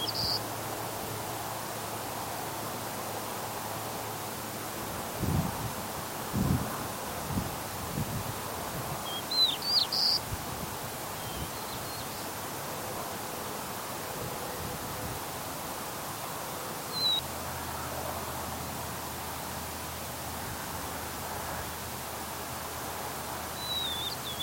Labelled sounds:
White-crowned Sparrow (Zonotrichia leucophrys)